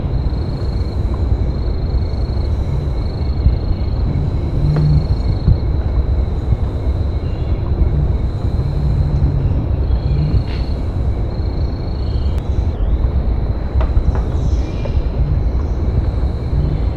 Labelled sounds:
Helmeted Curassow (Pauxi pauxi)
- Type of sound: song
- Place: Yacambu NP, Lara, Venezuela
- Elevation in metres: 1300
- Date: 1997-03-08 10:00
- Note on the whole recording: ID certainty 100%. (Archiv. tape 54 side B track 7 seq. B)